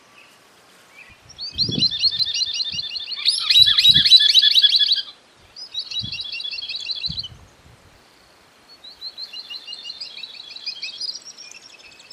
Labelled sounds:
Scimitar-billed Woodcreeper (Drymornis bridgesii)
- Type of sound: duet, song
- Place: Parque Estadual do Esphinillo Barra do Quaraí, Brazil
- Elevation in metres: 70
- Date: 2021-11-04 8:40